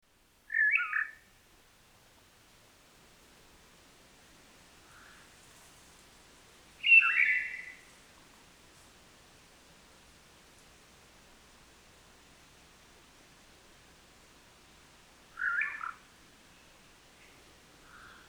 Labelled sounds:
Amami Thrush (Zoothera major)
- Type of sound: song
- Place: Kinsakubaru, Amami-Oshima, Kagoshima Prefecture, Japan
- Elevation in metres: 320
- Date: 2013-12-14 06:20
- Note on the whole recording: natural vocalization; song from an unseen bird in dense primary forest